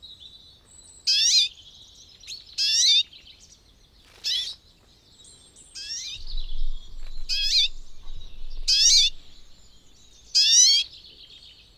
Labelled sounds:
Eurasian Siskin (Spinus spinus)
- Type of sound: call